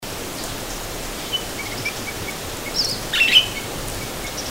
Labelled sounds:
Pine Grosbeak (Pinicola enucleator)
- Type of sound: call, flight call
- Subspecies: montana
- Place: Allenspark, Colorado, United States
- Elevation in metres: 1550
- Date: 2010-04-20